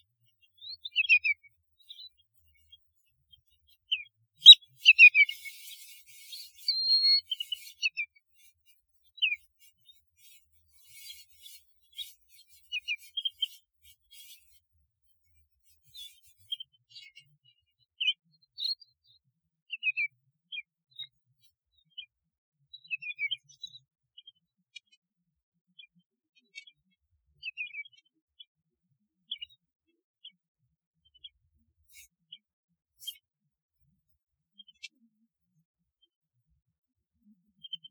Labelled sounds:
Greater Yellowlegs (Tringa melanoleuca)
- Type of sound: call